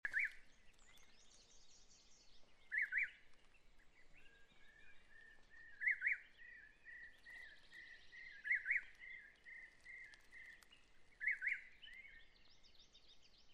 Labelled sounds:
Black-streaked Scimitar Babbler (Erythrogenys gravivox)
- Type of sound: call
- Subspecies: cowensae
- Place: Guangyuan Shi, Sichuan Sheng, China
- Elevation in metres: 1400
- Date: 2016-05-31 11:00